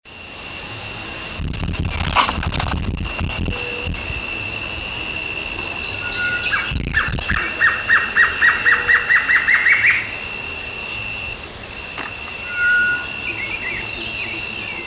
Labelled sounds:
Cinereous Tinamou (Crypturellus cinereus)
- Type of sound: Song
- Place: Finca La Pradera, Parroquia Remolinos, Municipio Puerto Lopez, Meta, Colombia
- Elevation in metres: 400
- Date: 2000-04-21